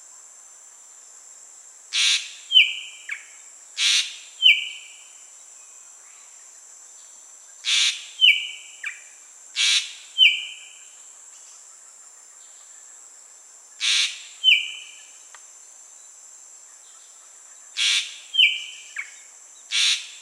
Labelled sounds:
Hair-crested Drongo (Dicrurus hottentottus)
- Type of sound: song